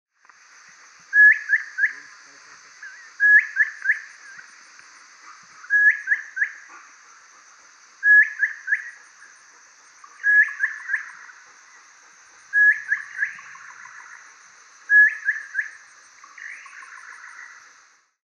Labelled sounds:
Quebracho Crested Tinamou (Eudromia formosa)
- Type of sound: song
- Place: 20 km west of Taco Pozo, Salta, Argentina
- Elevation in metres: 20
- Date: 2013-10-23 19:00